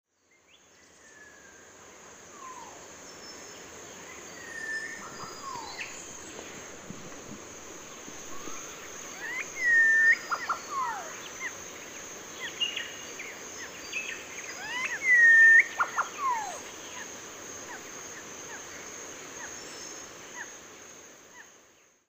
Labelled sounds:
Mao (Gymnomyza samoensis)
- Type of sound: song
- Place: Upolu, Vaisigano Valley, Afiamalu area, Western Samoa
- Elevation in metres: 700
- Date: 2012-07-18 08:08
- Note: Same individual as XC 110558. Adult bird singing. Equipment used: Telinga pro7 Stereo Dat Mic, Sound Devices 702